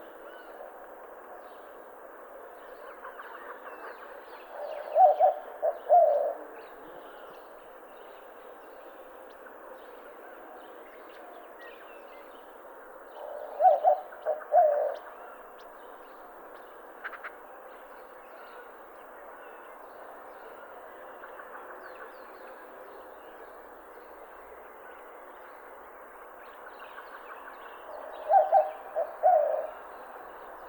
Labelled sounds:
White-winged Dove (Zenaida asiatica)
- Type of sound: song